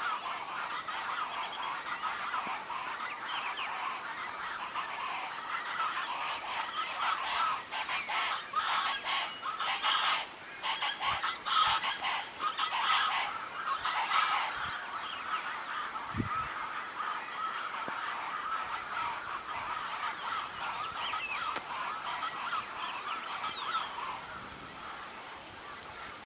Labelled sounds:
Rufous-headed Chachalaca (Ortalis erythroptera)
- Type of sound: alarm call